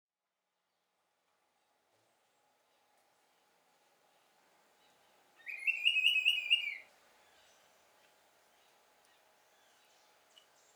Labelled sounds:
Bright-rumped Attila (Attila spadiceus)
- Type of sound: song
- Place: Gamboa village, Panama
- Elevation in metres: 40
- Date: 2023-12-18 17:01